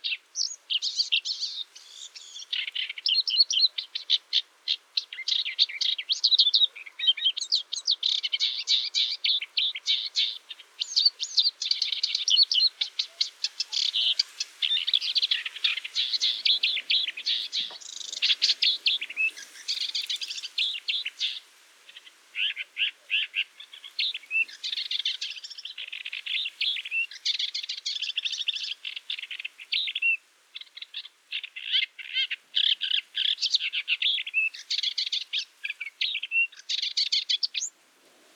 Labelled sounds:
Paddyfield Warbler (Acrocephalus agricola)
- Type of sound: song